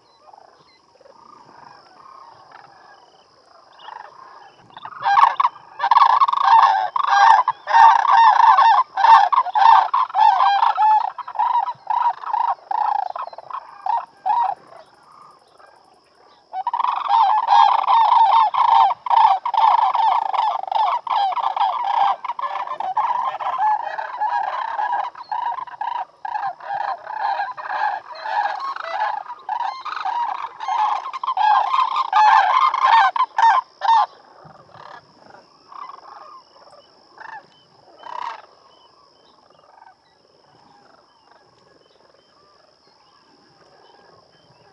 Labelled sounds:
Sandhill Crane (Antigone canadensis)
- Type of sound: call